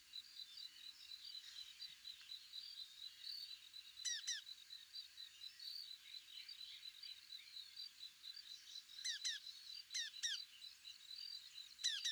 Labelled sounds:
Rufous-crowned Sparrow (Aimophila ruficeps)
- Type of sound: alarm call